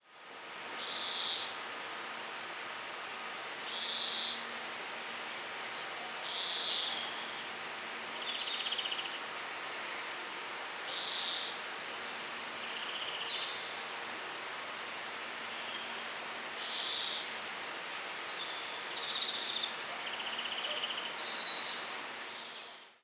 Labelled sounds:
European Greenfinch (Chloris chloris)
- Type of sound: song
- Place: Furnas, São Miguel, Açores, Portugal
- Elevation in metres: 200
- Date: 2015-07-03 19:30